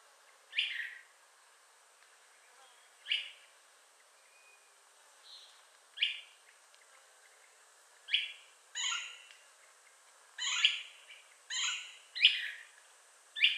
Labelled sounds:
Brown-crested Flycatcher (Myiarchus tyrannulus)